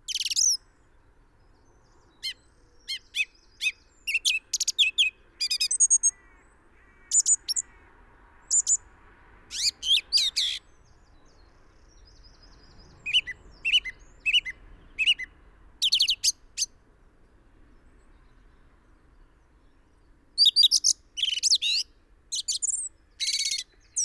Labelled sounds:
Song Thrush (Turdus philomelos)
- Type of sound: song